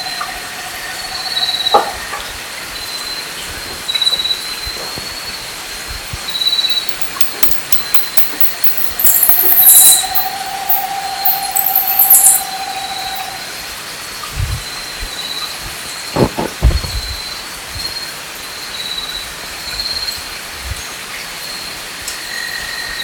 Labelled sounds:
Middle American Screech Owl (Megascops guatemalae)
- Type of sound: song